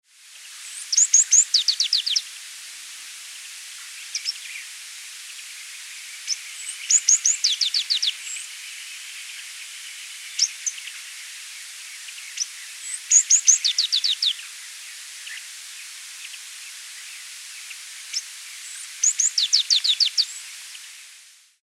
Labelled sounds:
Chaco Sparrow (Rhynchospiza strigiceps)
- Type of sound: song
- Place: Capilla del Monte, Cordoba, Argentina
- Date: 2004-11-30